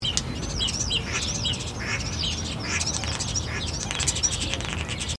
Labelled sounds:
Common Starling (Sturnus vulgaris)
- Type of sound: imitation, song, mimicry/imitation
- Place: Driel, Overbetuwe, Gelderland, Netherlands
- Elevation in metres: 10
- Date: 2020-04-11 06:00